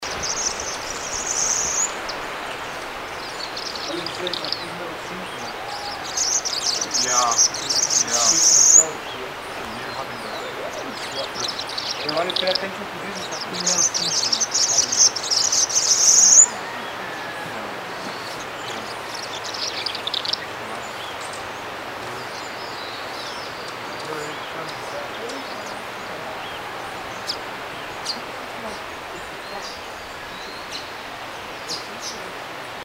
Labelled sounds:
Blue-and-white Swallow (Pygochelidon cyanoleuca)
- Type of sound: call, song
- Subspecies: cyanoleuca
- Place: Costa Rica Sevegre Lodge, San Gerardo de Dota, Costa Rica
- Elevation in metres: 1700
- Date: 2012-06-30